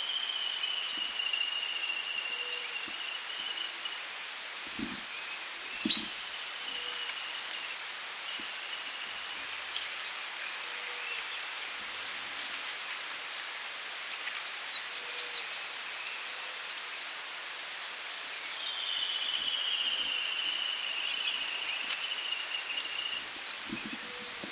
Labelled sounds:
Russet-crowned Crake (Rufirallus viridis)
- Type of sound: song